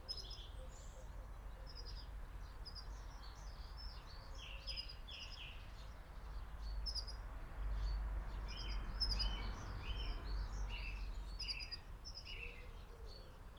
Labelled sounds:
Dunnock (Prunella modularis)
- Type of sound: call, song
- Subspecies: occidentalis
- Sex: male
- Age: adult
- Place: Ryedale District (near Helperthorpe), North Yorkshire, England, United Kingdom
- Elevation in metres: 80
- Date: 2023-02-06 08:19
- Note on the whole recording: Dunnock song ... call ... from an unattended time edited extended recording ... background noise